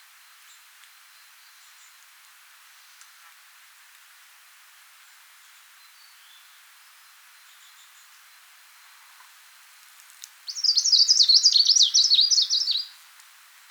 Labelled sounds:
Two-barred Warbler (Phylloscopus plumbeitarsus)
- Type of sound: song